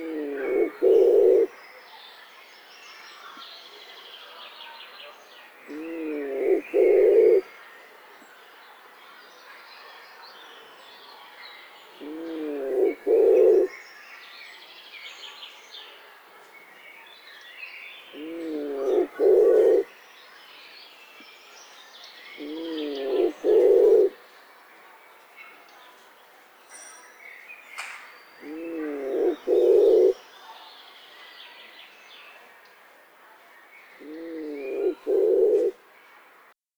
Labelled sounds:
Common Wood Pigeon (Columba palumbus)
- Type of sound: call